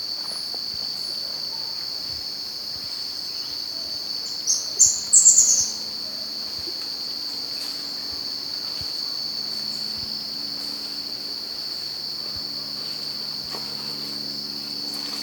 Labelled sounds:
Roraiman Flycatcher (Myiophobus roraimae)
- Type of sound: song
- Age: adult
- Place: Plataforma, San Martin, Peru
- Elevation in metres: 1600
- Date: 2013-06-26 16:00